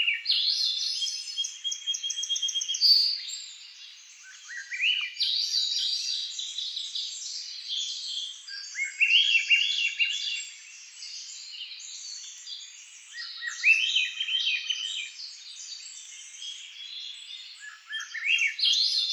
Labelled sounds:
Swainson's Thrush (Catharus ustulatus)
- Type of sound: song